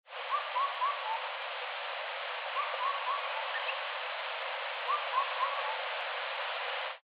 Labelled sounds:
Indian Cuckoo (Cuculus micropterus)
- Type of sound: song
- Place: Gunsan City, South Korea
- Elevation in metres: 100
- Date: 2008-05-13 17:00